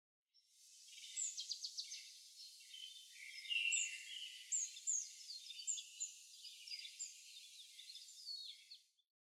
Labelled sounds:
Olive-backed Pipit (Anthus hodgsoni)
- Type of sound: flight call
- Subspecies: hodgsoni
- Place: Tianlin Community, Shanghai, China
- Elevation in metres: 10
- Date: 2021-04-30 06:00